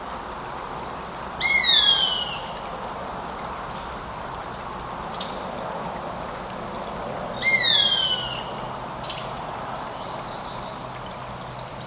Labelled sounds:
Grey Hawk (Buteo plagiatus)
- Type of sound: call
- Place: Hassayampa River Preserve, Maricopa County, Arizona, United States
- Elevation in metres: 600
- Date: 2018-08-23 17:00
- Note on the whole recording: Recorded with iPhone SE. Amplification and high pass filer used in Audacity